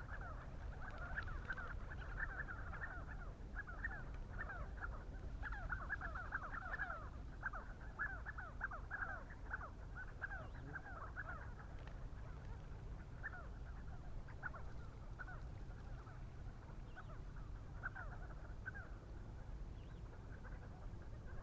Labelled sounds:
Spotted Sandgrouse (Pterocles senegallus)
- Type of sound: call